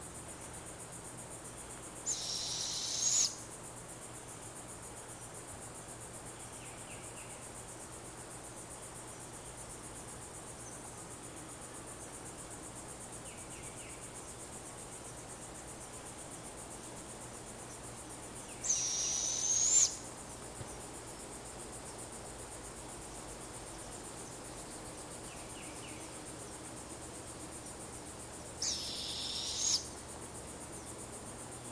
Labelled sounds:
Barred Owl (Strix varia)
- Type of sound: alarm call, screeching call
- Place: Savannah, Chatham, Georgia, United States
- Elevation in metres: 0
- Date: 2013-07-10 16:00
- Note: Recording was done with internal mics on Olympus LS10 and amplified for clarity, otherwise no alterations. The bird was small by island standards, but fully feathered and capable of flight, so I cannot attempt to guess at age. It sat (nervously) about 10 meters from a trail in a deciduous tree in a 50 acre wooded habotat where the species is known to breed. It moved once to another tree, continued the 'searching' movements of its body. There was no set interval between vocalizations